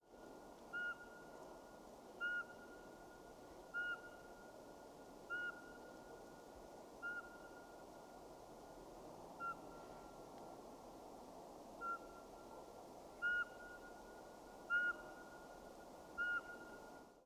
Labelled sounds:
Eurasian Pygmy Owl (Glaucidium passerinum)
- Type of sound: song
- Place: Bäcksjön, Umeå, Västerbottens län, Sweden
- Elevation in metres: 70
- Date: 2019-02-16 08:00